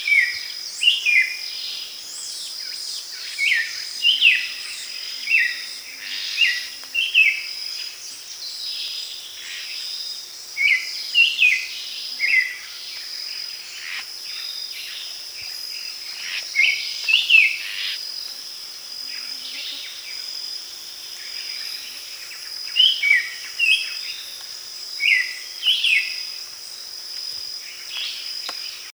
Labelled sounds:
Red-crowned Ant Tanager (Habia rubica)
- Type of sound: song